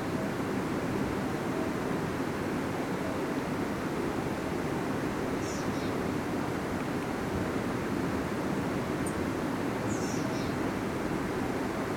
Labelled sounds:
Grey-headed Chickadee (Poecile cinctus)
- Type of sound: call